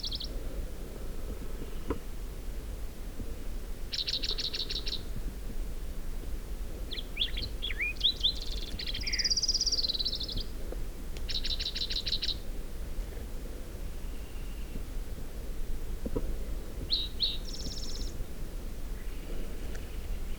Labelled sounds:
Orange-crowned Warbler (Leiothlypis celata)
- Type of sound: song